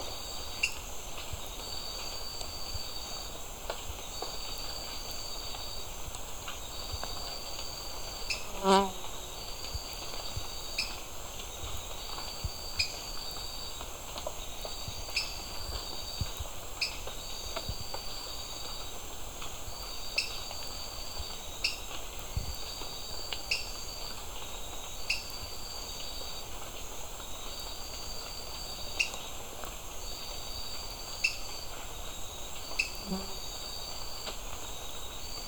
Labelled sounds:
Helmeted Pygmy Tyrant (Lophotriccus galeatus)
- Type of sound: call
- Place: Cucuy road north of Sao Gabriel da Cachoeira, Amazonas, Brazil
- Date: 2006-07-24 15:30
- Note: ID certainty 100%. (Archiv. tape 394 side A track 19 seq. A)